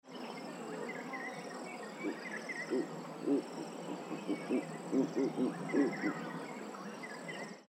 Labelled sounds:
Verreaux's Eagle-Owl (Bubo lacteus)
- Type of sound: call
- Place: Queen Elizabeth National Park, Kasese, Western Region, Uganda
- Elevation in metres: 950
- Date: 2015-03-02 17:15